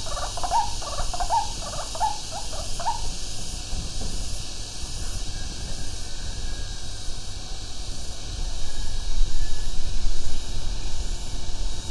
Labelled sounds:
White-breasted Waterhen (Amaurornis phoenicurus)
- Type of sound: song